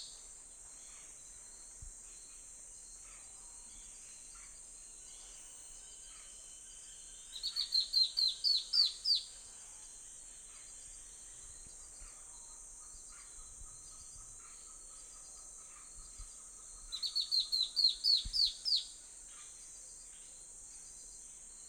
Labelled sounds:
Black-throated Antbird (Myrmophylax atrothorax)
- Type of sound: song